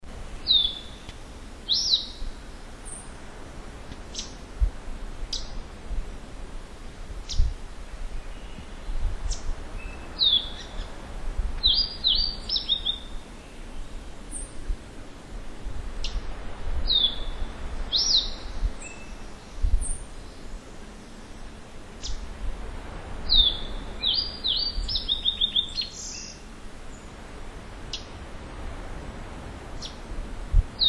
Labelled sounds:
Sooty Fox Sparrow (Passerella unalaschcensis)
- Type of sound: song
- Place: French Beach, Juan de Fuca Strait, Vancouver Island, British Columbia, Canada
- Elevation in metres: 20
- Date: 2010-07-15 06:00
- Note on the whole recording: Song from territorial bird, in salmonberry thickets in understory of Sitka spruce/western hemlock forest